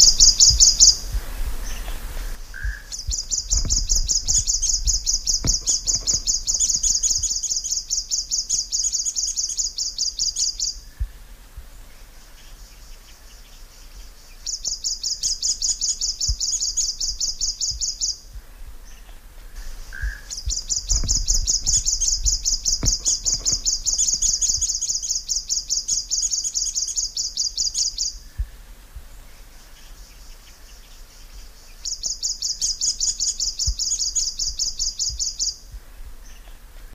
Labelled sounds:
Chapin's Apalis (Apalis chapini)
- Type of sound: song